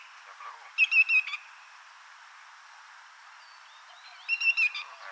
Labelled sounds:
Greater Yellowlegs (Tringa melanoleuca)
- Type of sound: call
- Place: La Ensenada Lodge, Puntarenas, Costa Rica
- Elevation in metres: 20
- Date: 2022-04-23 16:00